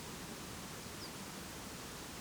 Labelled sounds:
Ortolan Bunting (Emberiza hortulana)
- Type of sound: nocturnal flight call
- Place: Carolles, Manche, Normandie, France
- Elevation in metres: 60
- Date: 2021-09-25 03:30